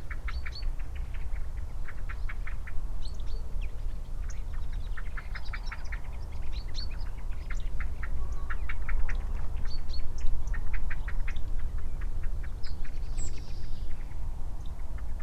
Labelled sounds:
Common Blackbird (Turdus merula)